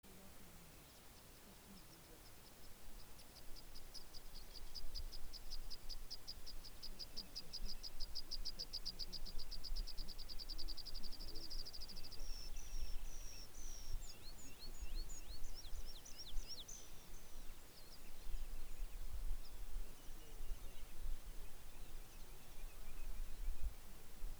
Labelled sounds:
Water Pipit (Anthus spinoletta)
- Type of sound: song
- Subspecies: coutellii
- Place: Lerik, Ardabil Province, Azerbaijan
- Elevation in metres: 2200
- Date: 2019-04-08 08:30